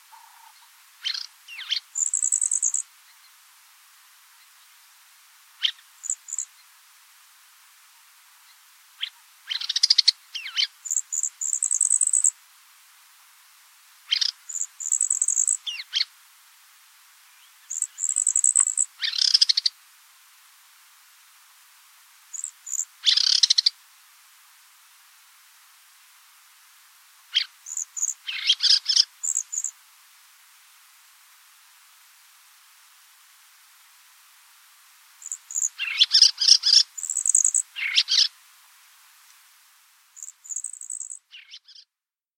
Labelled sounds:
Fiscal Flycatcher (Melaenornis silens)
- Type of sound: song
- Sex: male
- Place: Southwell, near Port Alfred, Eastern Cape, South Africa
- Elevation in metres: 260
- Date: 2017-06-30 09:19